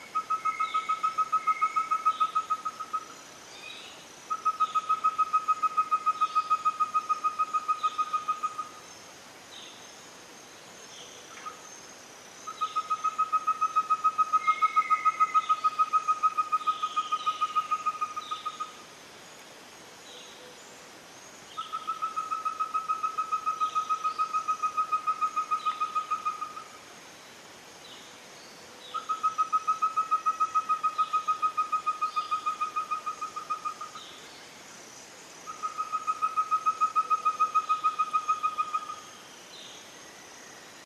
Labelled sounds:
Pacific Pygmy Owl (Glaucidium peruanum)
- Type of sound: song